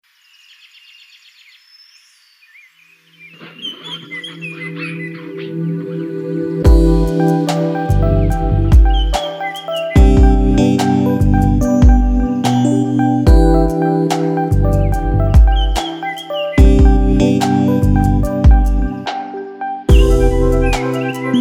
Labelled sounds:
Baltimore Oriole (Icterus galbula)
- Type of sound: song
- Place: Philadelphia, United States
- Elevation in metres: 1000
- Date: 2019-08-02 00:00